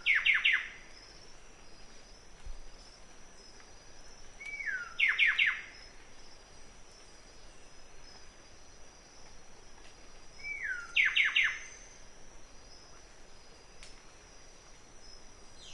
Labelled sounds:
Moustached Wren (Pheugopedius genibarbis)
- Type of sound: song